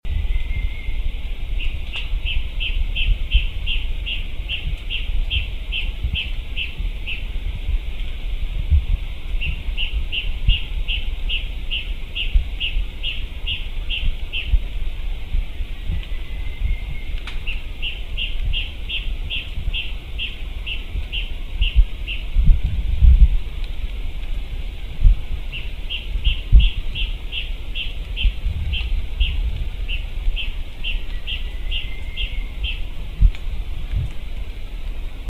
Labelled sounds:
Fuscous Flycatcher (Cnemotriccus fuscatus)
- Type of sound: call
- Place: Juquitiba, Juquitiba, São Paulo, Brazil
- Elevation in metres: 700
- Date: 2011-04-06 06:00
- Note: também depositado no FNJV sob número 30119